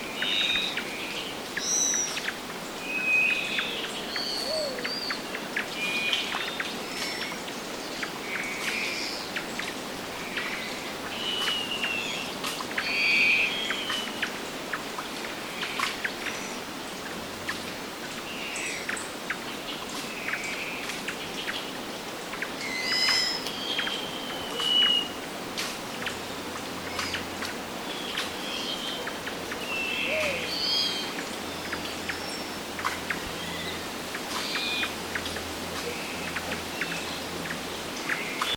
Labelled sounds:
Varied Thrush (Ixoreus naevius)